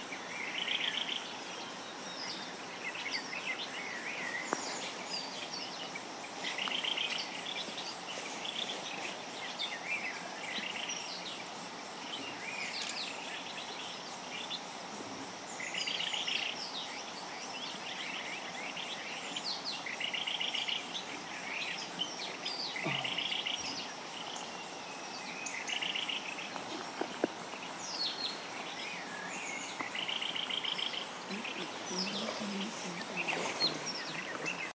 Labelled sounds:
Crested Finchbill (Spizixos canifrons)
- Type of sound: call